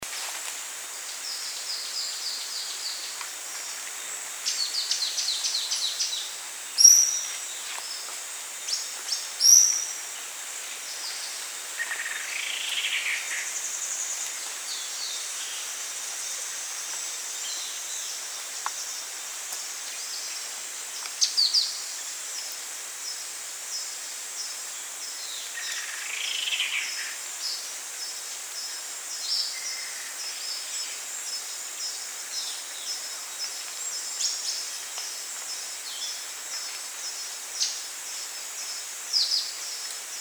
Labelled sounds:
Orange-bellied Antwren (Terenura sicki)
- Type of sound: call
- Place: RPPN Frei Caneca, Jaqueira, Pernambuco, Brazil
- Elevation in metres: 400
- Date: 2013-01-11 11:00
- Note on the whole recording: Natural vocalizations from an unseen pair about 15m up in sub-canopy of humid forest. This pair had been seen well about 30 min earlier. Part of a canopy mixed-species flock